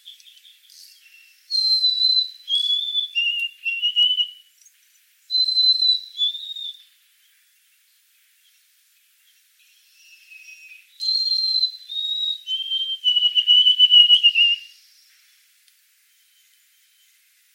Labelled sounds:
White-throated Sparrow (Zonotrichia albicollis)
- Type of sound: song
- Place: Seattle, King County, Washington, United States
- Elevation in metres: 90
- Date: 2022-04-07 17:05